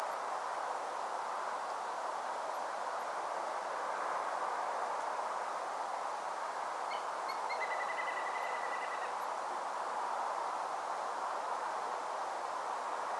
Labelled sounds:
Little Grebe (Tachybaptus ruficollis)
- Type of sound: nocturnal flight call
- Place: Earlswood Lakes (near Earlswood), Warwickshire, England, United Kingdom
- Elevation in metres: 140
- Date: 2022-03-21 23:00
- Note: High pass filter applied to 1.5khz 12Db to obviate anthropogenic noise from a nearby motorway. Recording made by a remote mono SM Mini recorder operating overnight for the purposes of nocmig in a suburban garden near a local canal feeder reservoir. Presumed territorial flight by local flying bird. Call notes represented at xc 712019 are the higher pitched “pips”usually delivered before a trill song but were delivered in isolation. This later call is the more frequent trill song where three pips front the trill passage